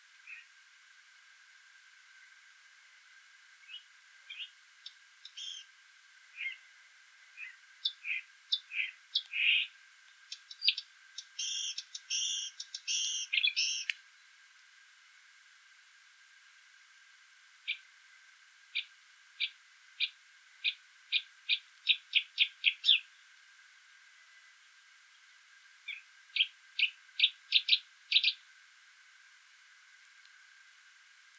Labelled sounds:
Marsh Warbler (Acrocephalus palustris)
- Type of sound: song